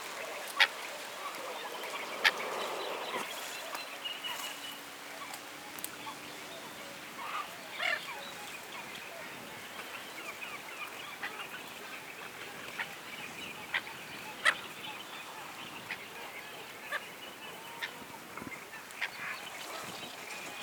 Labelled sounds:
Black-headed Gull (Chroicocephalus ridibundus)
- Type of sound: flight call
- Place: Etang de Capestang (near Montels), Hérault, Occitanie, France
- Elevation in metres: 0
- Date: 2022-05-17 19:00